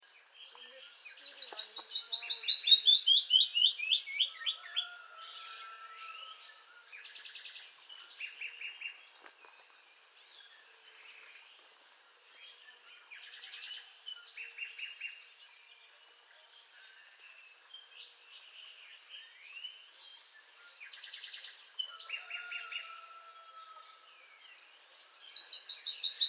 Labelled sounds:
Canyon Wren (Catherpes mexicanus)
- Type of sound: song
- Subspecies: meliphonus
- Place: Copala, Concordia, Sinaloa, Mexico
- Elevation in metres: 500
- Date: 2019-04-20 07:17